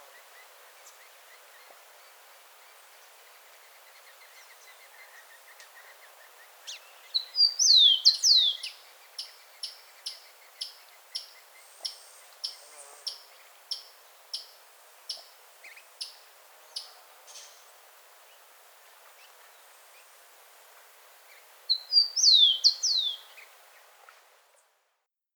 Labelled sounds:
Rufous-collared Sparrow (Zonotrichia capensis)
- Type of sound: song